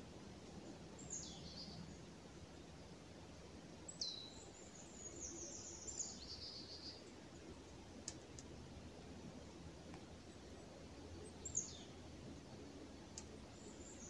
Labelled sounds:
Eurasian Treecreeper (Certhia familiaris)